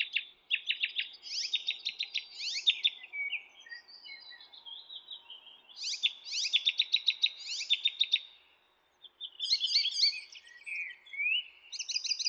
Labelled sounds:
Icterine Warbler (Hippolais icterina)
- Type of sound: song